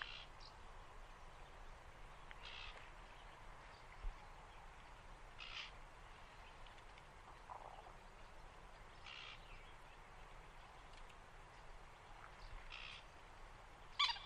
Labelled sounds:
Common Moorhen (Gallinula chloropus)
- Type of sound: call, song
- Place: Lagoas do Tâmega, Chaves, Vila Real, Portugal
- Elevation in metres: 340
- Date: 2016-08-13 10:50